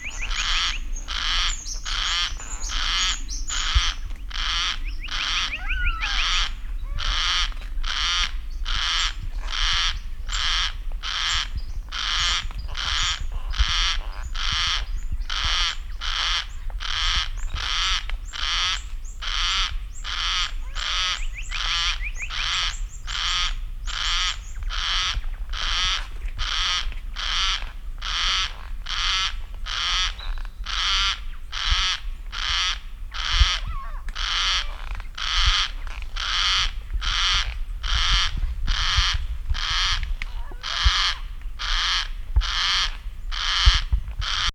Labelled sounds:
Yellow-tailed Black Cockatoo (Zanda funerea)
- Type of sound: call